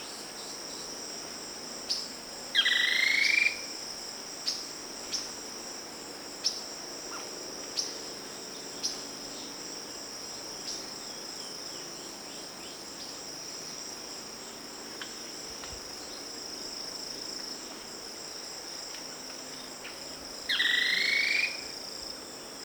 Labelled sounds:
Johannes's Tody-Tyrant (Hemitriccus iohannis)
- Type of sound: song